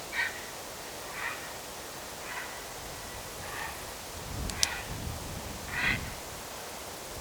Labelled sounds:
Grey Heron (Ardea cinerea)
- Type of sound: flight call, nocturnal flight call
- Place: Kabansky District, Buryatiya Republits, Russian Federation
- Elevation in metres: 460
- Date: 2019-06-22 00:00